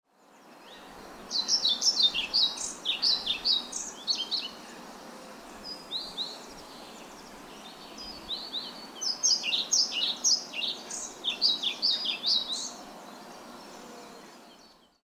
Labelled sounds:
European Pied Flycatcher (Ficedula hypoleuca)
- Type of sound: song
- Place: Zandhove / Oude Mars, Zwolle, Overijssel, Netherlands
- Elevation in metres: 0
- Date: 2014-04-19 7:53